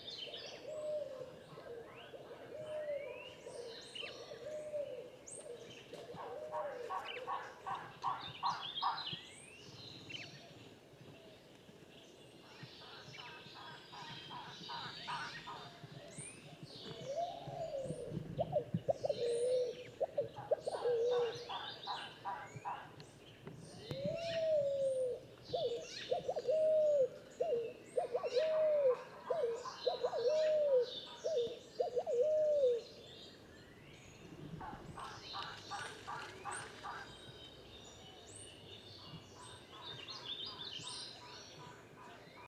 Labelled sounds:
Warbling Vireo (Vireo gilvus)
- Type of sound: song